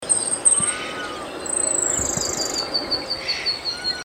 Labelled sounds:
Gilded Sapphire (Hylocharis chrysura)
- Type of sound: call
- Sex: male
- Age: adult
- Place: Mostardas, State of Rio Grande do Sul, Brazil
- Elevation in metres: 10
- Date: 2019-11-22 06:30